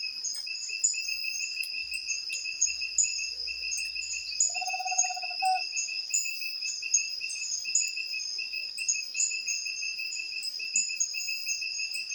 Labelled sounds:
Tropical Screech Owl (Megascops choliba)
- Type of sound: song